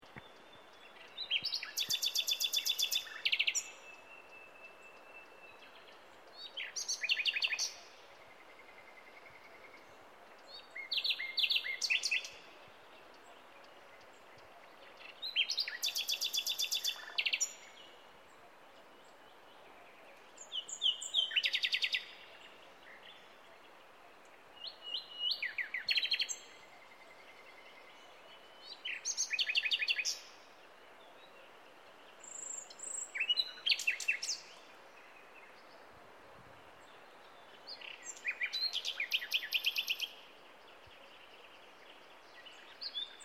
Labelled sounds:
Common Nightingale (Luscinia megarhynchos)
- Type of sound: song
- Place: San Michele e Grato, Carmagnola (Turin), Italy
- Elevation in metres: 240
- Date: 2013-05-01 20:30